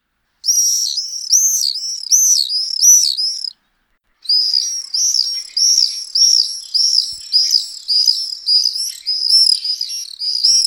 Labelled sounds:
Common Swift (Apus apus)
- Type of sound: call, duet
- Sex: female, male
- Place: Bda. Las Marismas (near La Puebla del Río), Sevilla, Andalucía, Spain
- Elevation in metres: 0
- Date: 2019-04-14 10:00
- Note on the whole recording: Compilation of common swifts duets, calling from their nests